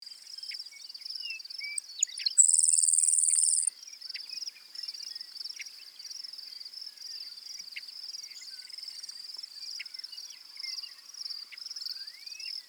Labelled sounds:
Grasshopper Sparrow (Ammodramus savannarum)
- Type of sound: song
- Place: Oak Draw Rd, Custer State Park, South Dakota, United States
- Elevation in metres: 1200
- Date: 2015-06-24 06:30